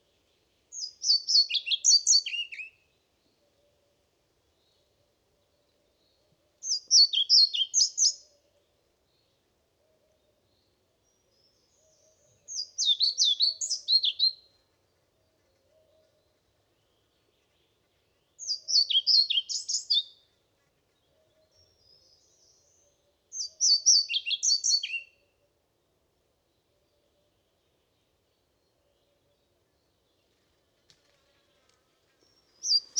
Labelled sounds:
European Pied Flycatcher (Ficedula hypoleuca)
- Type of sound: song
- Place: Fontainebleau, Seine-et-Marne, Île-de-France, France
- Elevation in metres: 130
- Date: 2020-05-18 06:00